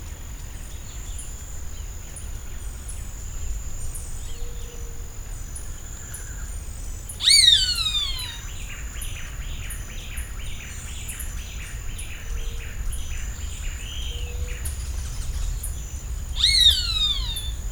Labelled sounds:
Roadside Hawk (Rupornis magnirostris)
- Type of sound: song